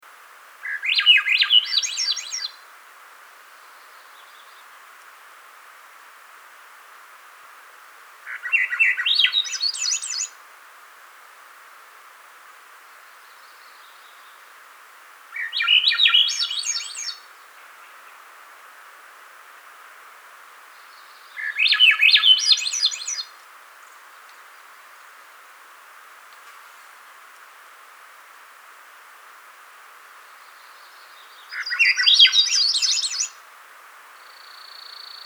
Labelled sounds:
Swainson's Thrush (Catharus ustulatus)
- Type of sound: song
- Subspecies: incanus
- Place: Denali Wilderness Within Denali National Park, Denali, Alaska (approx location), United States
- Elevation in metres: 600
- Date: 2015-05-29 13:32